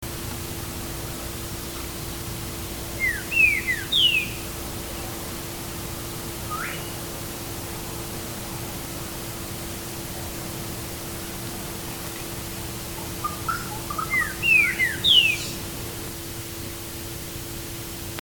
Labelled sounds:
Streaked Saltator (Saltator striatipectus)
- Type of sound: song
- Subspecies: flavidicollis
- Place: Cerro Blanco Reserva, Guayas, Ecuador
- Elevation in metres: 25
- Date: 1997-02-27 08:30